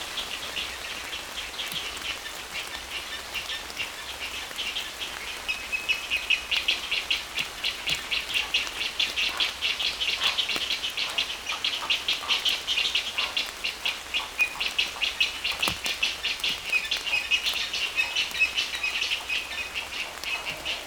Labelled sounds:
Grey Heron (Ardea cinerea)